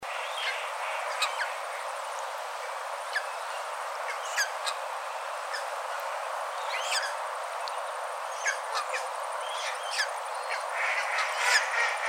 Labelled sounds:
Australasian Swamphen (Porphyrio melanotus)
- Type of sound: begging call
- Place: Travis Wetland Nature Sanctuary, Christchurch, South Island, New Zealand
- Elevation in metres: 10
- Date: 2010-03-09 13:05
- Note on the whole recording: Begging calls from large juveniles as they followed adults through understory of willows around creek